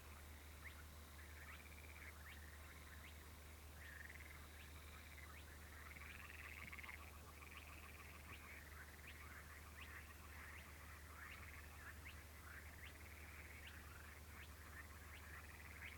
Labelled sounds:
Spotted Crake (Porzana porzana)
- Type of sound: song